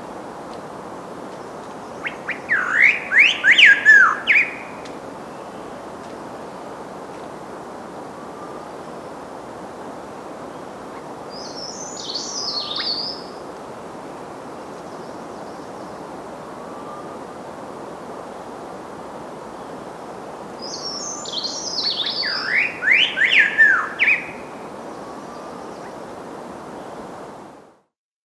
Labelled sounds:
Striated Laughingthrush (Grammatoptila striata)
- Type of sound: song